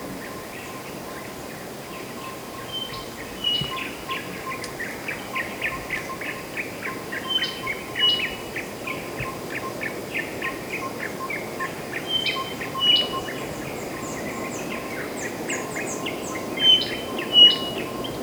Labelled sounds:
Chinspot Batis (Batis molitor)
- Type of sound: song
- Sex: male
- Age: adult
- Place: Highridge (near Nairobi), Westlands, Nairobi County, Kenya
- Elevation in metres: 1700
- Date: 2023-06-08 07:00